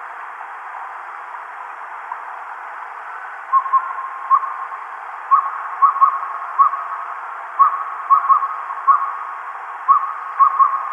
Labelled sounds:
Collared Owlet (Taenioptynx brodiei)
- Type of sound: song